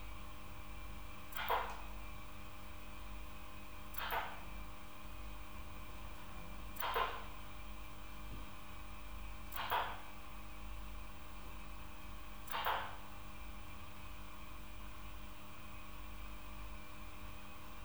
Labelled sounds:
Stictophaula armata
- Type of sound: calling song
- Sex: male
- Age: adult
- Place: Chiang Mai, foothills of Doi Suthep, Huei Kaeo to Monthatarn Waterfall, Thailand
- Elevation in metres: 400
- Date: 1993-04-09
- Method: studio recording
- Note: Filename: star9313_125.wav; light: position-detection lamp; tape no.: KG1/1993